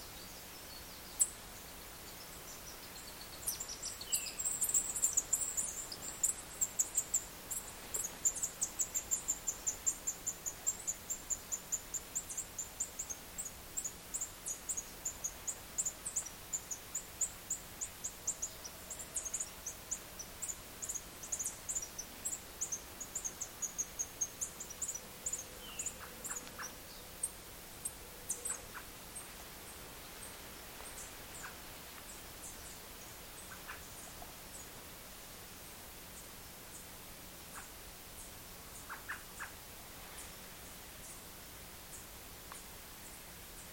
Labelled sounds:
Buff-tailed Coronet (Boissonneaua flavescens)
- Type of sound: call